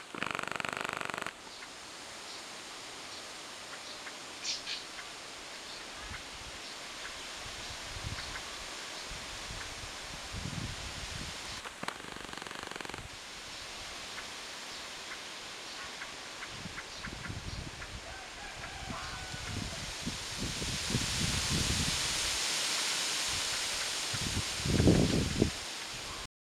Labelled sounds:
Fieldfare (Turdus pilaris)
- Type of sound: call